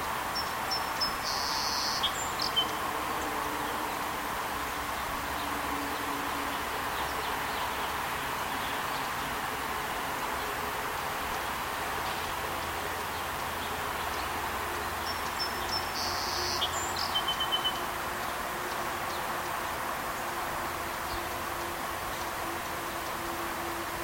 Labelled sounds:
Song Sparrow (Melospiza melodia)
- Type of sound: song